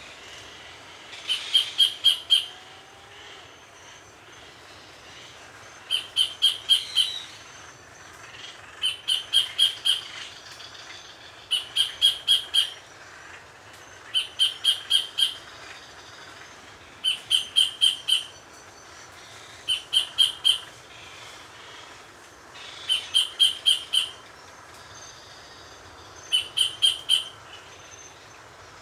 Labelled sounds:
Sacred Kingfisher (Todiramphus sanctus)
- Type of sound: call